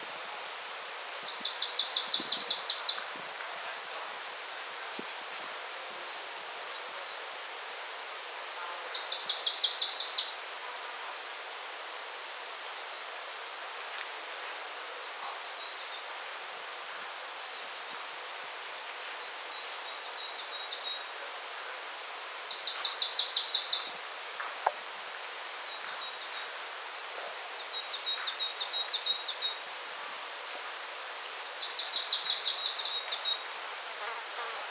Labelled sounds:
White-tailed Nuthatch (Sitta himalayensis)
- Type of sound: song
- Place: Almora (near Kosi Range), Kumaon Division, Uttarakhand, India
- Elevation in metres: 2400
- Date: 2023-02-15 10:00
- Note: One in trees in old broadleaf forest along Kunjakharak Road